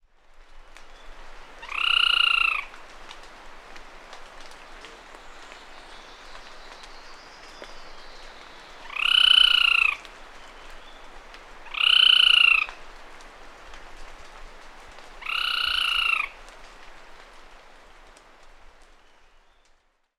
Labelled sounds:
Pale-bellied Tapaculo (Scytalopus griseicollis)
- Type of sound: song
- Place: Iguaque, Colombia
- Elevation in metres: 2600